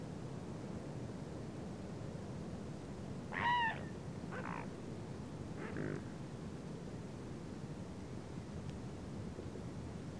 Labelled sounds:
Mute Swan (Cygnus olor)
- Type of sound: call
- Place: Ballyvoge, Cork, County Cork, Ireland
- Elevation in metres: 50
- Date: 2022-02-07 05:57